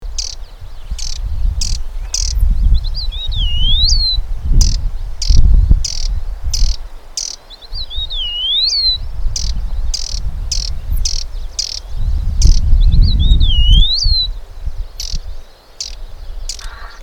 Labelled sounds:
Aberrant Bush Warbler (Horornis flavolivaceus)
- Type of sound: call, song
- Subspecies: intricatus
- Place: Parrotbill Hike Tang Jia He Reserve, Sichuan, China
- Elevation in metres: 2100
- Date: 2014-06-02 09:30